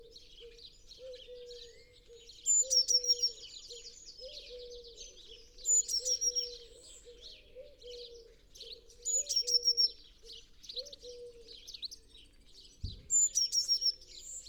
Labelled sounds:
Eurasian Blue Tit (Cyanistes caeruleus)
- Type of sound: call
- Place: Ryedale District (near Helperthorpe), North Yorkshire, England, United Kingdom
- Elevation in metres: 80
- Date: 2017-04-30 05:24